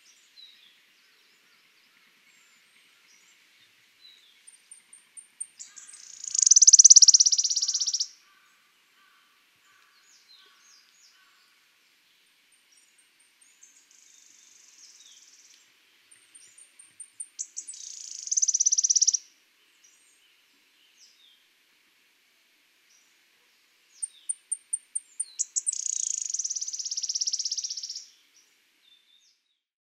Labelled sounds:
Gansu Leaf Warbler (Phylloscopus kansuensis)
- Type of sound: song